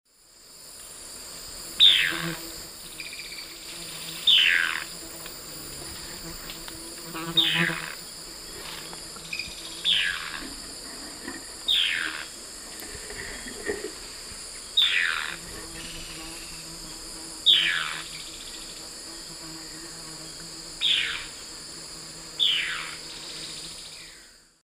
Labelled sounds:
Reddish-winged Bare-eye (Phlegopsis erythroptera)
- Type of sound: call
- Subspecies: erythroptera
- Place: Orellana: 'Yuturi Lodge', s-bank Río Napo, Ecuador
- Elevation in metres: 220